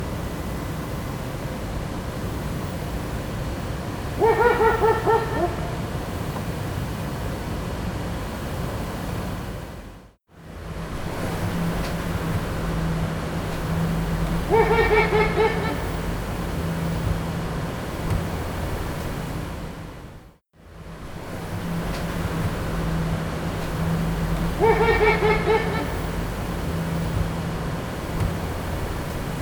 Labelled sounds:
Eurasian Eagle-Owl (Bubo bubo)
- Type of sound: call
- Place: Innsbruck, Austria
- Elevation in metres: 600
- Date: 2016-11-19 23:00